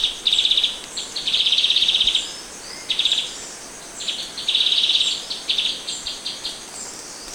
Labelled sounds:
Black-capped Apalis (Apalis nigriceps)
- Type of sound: call
- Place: Atewa Range, Ghana
- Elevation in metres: 800
- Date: 2018-02-13 16:00